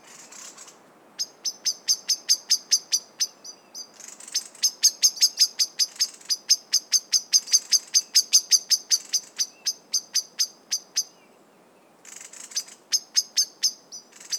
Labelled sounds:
Common Blackbird (Turdus merula)